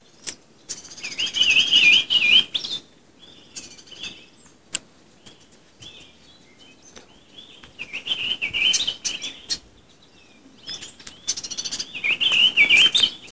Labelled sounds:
Olive Thrush (Turdus olivaceus)
- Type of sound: call
- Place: Addo Elephant National Park, Western District, Eastern Cape, South Africa
- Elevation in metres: 220
- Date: 2014-07-26 07:00
- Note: Alex forest thrush